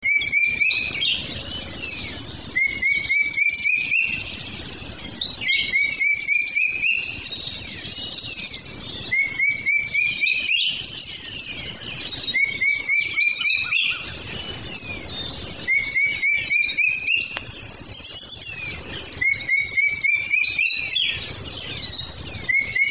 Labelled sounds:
Fork-tailed Drongo-Cuckoo (Surniculus dicruroides)
- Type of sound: call, song
- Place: Pale-Velsao, Goa, India
- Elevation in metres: 10
- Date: 2014-06-15 10:30
- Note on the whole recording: Observing this bird in same area since start of monsoon(2014). Calling repeatedly from different perches